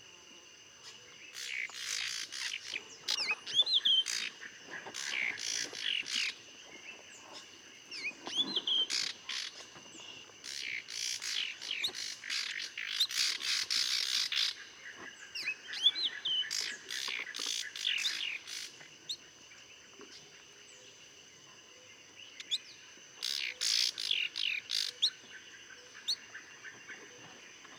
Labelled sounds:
Fraser's Forest Flycatcher (Fraseria ocreata)
- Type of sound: call